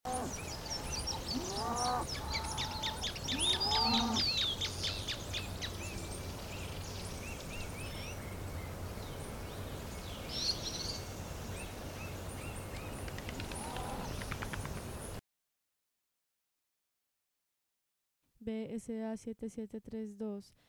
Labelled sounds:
White-throated Tyrannulet (Mecocerculus leucophrys)
- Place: La Cristalina, Colombia
- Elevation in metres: 3100
- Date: 2002-02-21